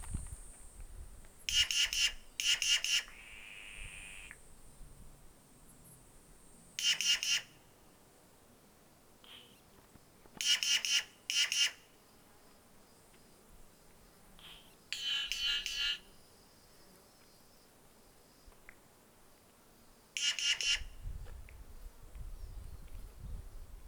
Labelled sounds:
Inca Jay (Cyanocorax yncas)
- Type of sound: alarm call
- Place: Balsas, Chachapoyas, Amazonas, Peru
- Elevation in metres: 1900
- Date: 2019-04-27 14:30
- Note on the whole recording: Birds start calling when I approached their tree